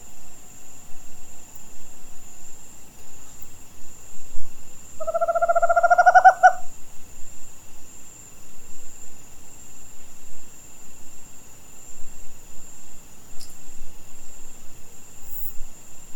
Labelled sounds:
Tropical Screech Owl (Megascops choliba)
- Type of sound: song